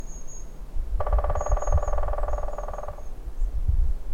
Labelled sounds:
Black Woodpecker (Dryocopus martius)
- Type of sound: drumming
- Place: Suchý vrch, Starovodská dolina, Stará voda, Švedlár, Gelnica District, Košice Region, Slovakia
- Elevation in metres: 950
- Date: 2015-03-08 10:00
- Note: no modified, no filtering, mixed forest, female drumming